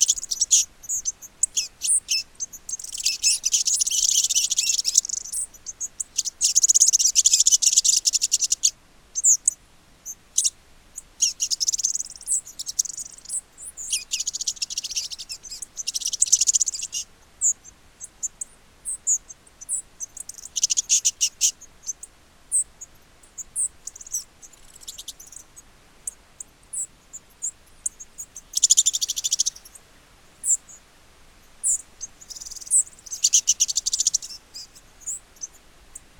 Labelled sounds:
Parodi's Hemispingus (Kleinothraupis parodii)
- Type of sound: call, song
- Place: Carrizales, Abra Malaga Area, Cusco, Peru
- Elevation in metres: 3500
- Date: 2011-03-24 08:40
- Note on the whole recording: song and calls in response to playback from a pair of birds that were part of a large mixed flock, and in close proximity to Three-striped Hemispingus